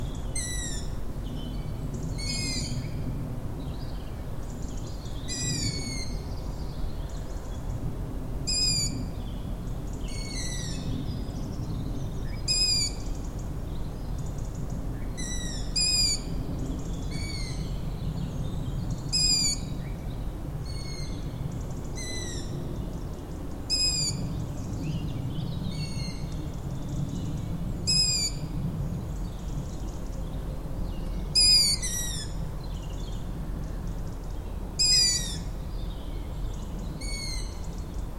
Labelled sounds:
Long-eared Owl (Asio otus)
- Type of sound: begging call
- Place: Kapellen, Antwerpen, Vlaams Gewest, Belgium
- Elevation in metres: 20
- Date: 2015-05-08 21:30